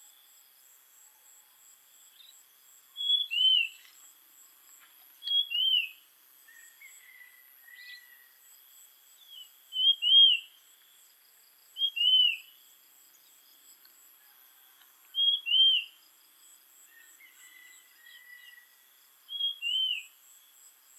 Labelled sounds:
Puff-throated Babbler (Pellorneum ruficeps)
- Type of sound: song